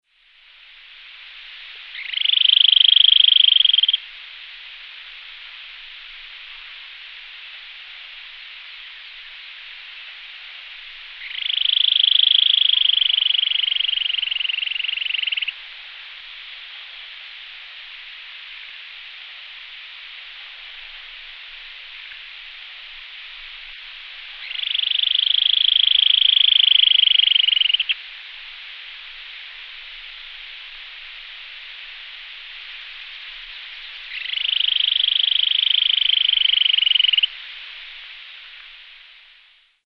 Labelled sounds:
Patagonian Canastero (Pseudasthenes patagonica)
- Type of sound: song
- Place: Puerto Madryn, Chubut, Argentina
- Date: 2003-11-29